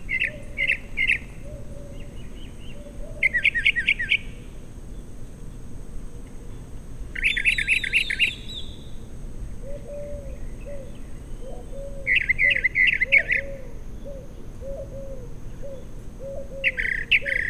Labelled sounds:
Tropical Mockingbird (Mimus gilvus)
- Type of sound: song